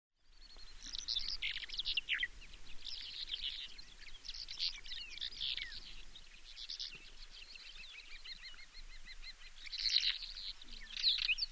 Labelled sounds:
Bimaculated Lark (Melanocorypha bimaculata)
- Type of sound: song
- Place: Almaty region, Kazakhstan
- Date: 2023-05-26 12:15